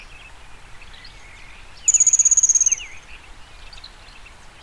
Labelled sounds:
Spotted Piculet (Picumnus pygmaeus)
- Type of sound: song
- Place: Petrolina area, Pernambuco, Brazil
- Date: 2004-01-27 09:30
- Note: ID certainty 100%. (Archiv. tape 302 side B track 44 seq. A)